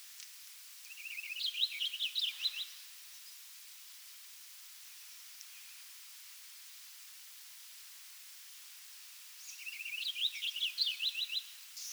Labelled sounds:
Purple Finch (Haemorhous purpureus)
- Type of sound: song
- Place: Shelton, Mason County, Washington, United States
- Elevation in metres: 10
- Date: 2019-03-23 09:00